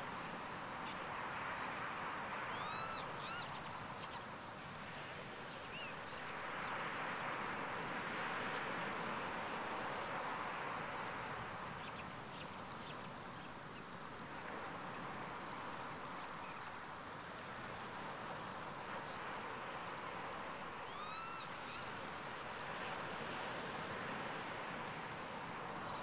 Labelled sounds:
Northern Lapwing (Vanellus vanellus)
- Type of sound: nocturnal flight call